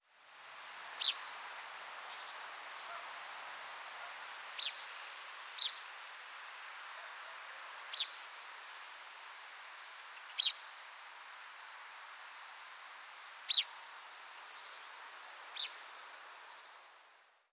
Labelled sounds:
Richard's Pipit (Anthus richardi)
- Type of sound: alarm call, flight call
- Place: Alvão (near Gouvães da Serra), Vila Pouca de Aguiar, Vila Real, Portugal
- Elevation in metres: 900
- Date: 2023-11-07 08:04
- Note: Very nervous bird